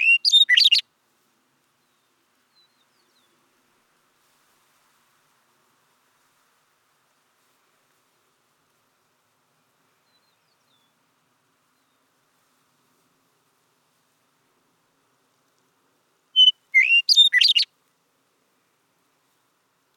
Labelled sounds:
Western Meadowlark (Sturnella neglecta)
- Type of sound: song